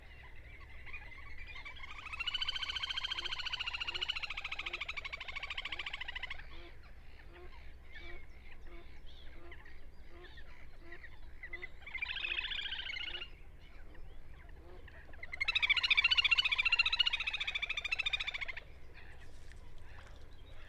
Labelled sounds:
Little Grebe (Tachybaptus ruficollis)
- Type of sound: song
- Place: Hensies, Hainaut, Wallonie, Belgium
- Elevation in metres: 20
- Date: 2020-04-08 18:15
- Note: Unedited record. Telinga Pro 5 + H5N